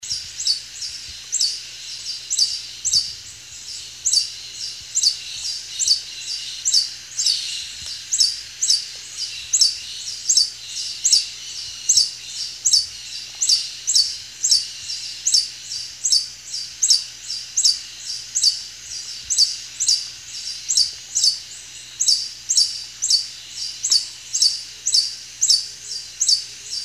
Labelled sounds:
Great-billed Hermit (Phaethornis malaris)
- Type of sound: song
- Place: Yasuni NP at Parakeet Lick, Orellana, Ecuador
- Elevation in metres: 250
- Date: 2006-08-06 09:00
- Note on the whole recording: Natural songs from one of several singing at exploded lek, mostly sitting sbout 1-2m up in undertory of low terra firme forest